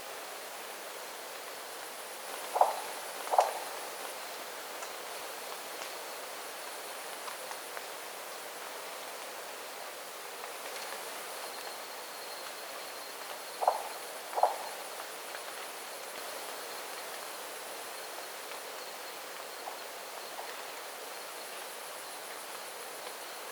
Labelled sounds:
Cinnabar Boobook (Ninox ios)
- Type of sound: song